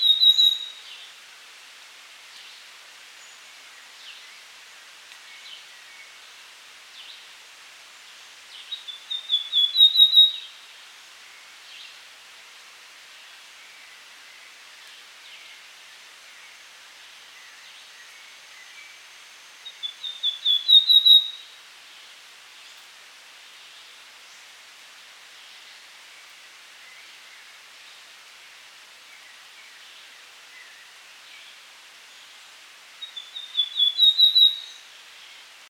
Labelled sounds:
Grey-and-gold Warbler (Myiothlypis fraseri)
- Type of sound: song